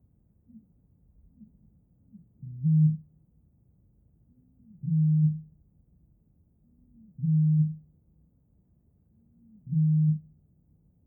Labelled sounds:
Eurasian Bittern (Botaurus stellaris)
- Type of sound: song
- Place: Nyköping Municipality, Södermanlands län, Sweden
- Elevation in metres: 0
- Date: 2019-04-04 10:00